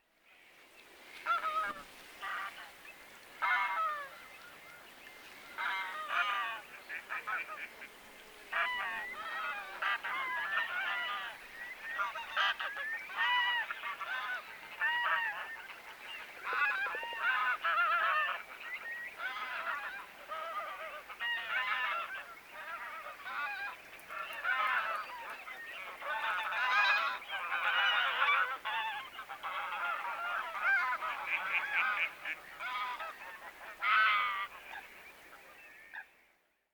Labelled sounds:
Greylag Goose (Anser anser)
- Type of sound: call
- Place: Maldon District (near Tolleshunt D'Arcy), Essex, England, United Kingdom
- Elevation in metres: 10
- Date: 2014-06-23 03:00